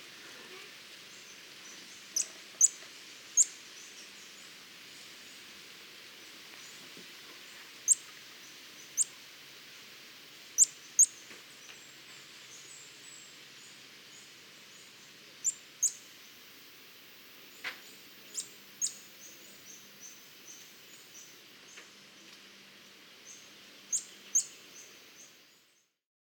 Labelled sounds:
Blue-chested Hummingbird (Polyerata amabilis)
- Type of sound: song